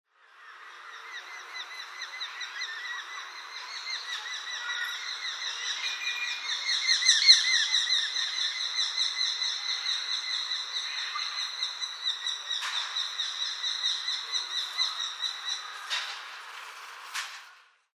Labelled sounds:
Eurasian Hobby (Falco subbuteo)
- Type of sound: alarm call, call, flight call
- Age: juvenile
- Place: Warszawa, Wisła przy ul. Odkryta, Poland
- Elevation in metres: 80
- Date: 2020-09-06 18:00
- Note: Recording among the building by the Vistula River